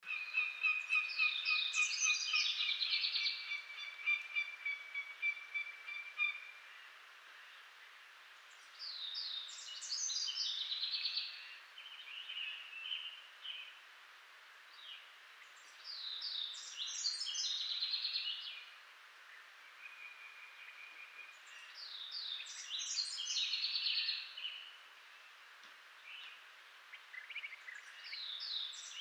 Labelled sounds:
Northern Goshawk (Accipiter gentilis)
- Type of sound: call
- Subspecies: apache
- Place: Cave Creek Canyon, Middle Fork, Chiricahua Mountains, Cochise County, Arizona, United States
- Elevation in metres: 1600
- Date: 2015-05-06 07:03
- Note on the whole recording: first call a fragment, second complete; near a known nest